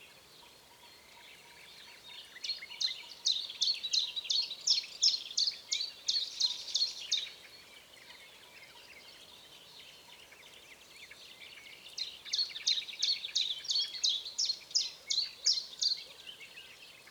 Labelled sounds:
Common Chiffchaff (Phylloscopus collybita)
- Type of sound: song